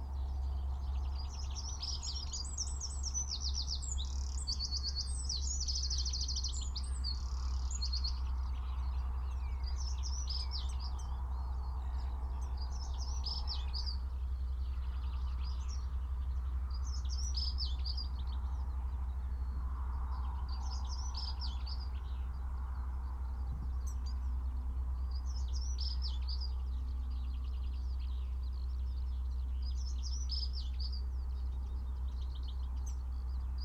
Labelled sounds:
Dunnock (Prunella modularis)